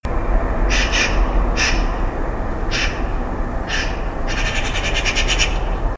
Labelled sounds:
Eurasian Magpie (Pica pica)
- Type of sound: alarm call
- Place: Sainte-Foy-d'Aigrefeuille, Haute-Garonne, Occitanie, France
- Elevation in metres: 170
- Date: 2019-01-04 20:00